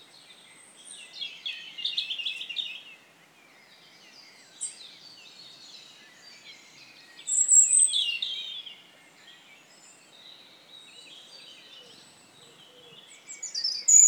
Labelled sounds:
European Robin (Erithacus rubecula)